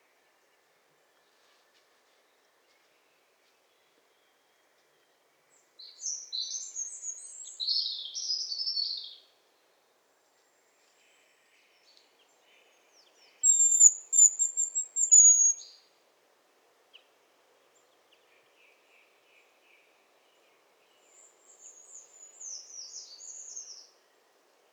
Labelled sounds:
Hazel Grouse (Tetrastes bonasia)
- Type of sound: song